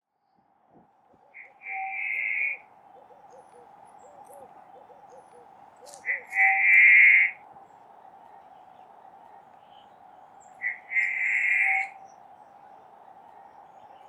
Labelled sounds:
Turati's Boubou (Laniarius turatii)
- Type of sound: alarm call, song
- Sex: female, male
- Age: adult
- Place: Golf Course, Freetown, Sierra Leone
- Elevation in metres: 0
- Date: 2023-02-08 08:23